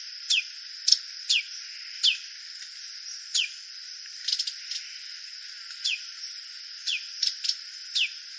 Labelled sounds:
Rufous-winged Sunbird (Cinnyris rufipennis)
- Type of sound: flight call
- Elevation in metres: 1700
- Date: 2012-02-13 10:28
- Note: Very distinctive ticking flight call of this species is often the only call you hear as it flies through the forest undergrowth. Similar to one of the calls of African Firefinch but that species is not found in the same habitat